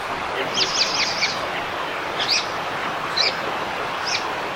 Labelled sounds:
Great Thrush (Turdus fuscater)
- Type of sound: call
- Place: Cruz Conga, Cajamarca, Peru
- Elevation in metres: 3300
- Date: 2014-05-16 08:30